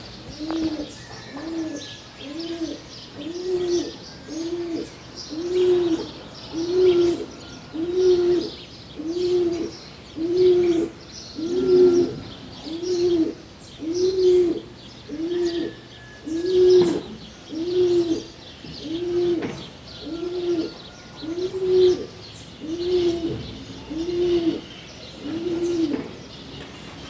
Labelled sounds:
Rock Dove (Columba livia)
- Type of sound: song
- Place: Tiradentes, Minas Gerais, Brazil
- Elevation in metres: 900
- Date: 2021-11-16 07:40